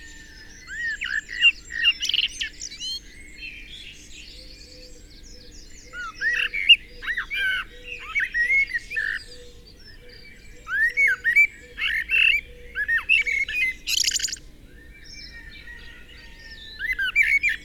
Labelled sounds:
Common Blackbird (Turdus merula)